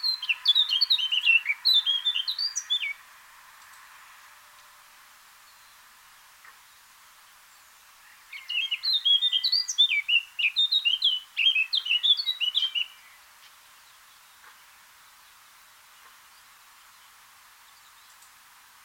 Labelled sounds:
Eurasian Blackcap (Sylvia atricapilla)
- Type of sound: song